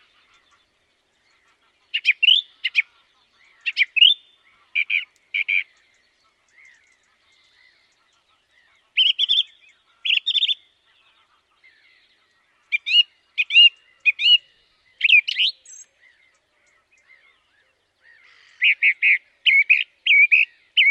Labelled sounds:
Song Thrush (Turdus philomelos)
- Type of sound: song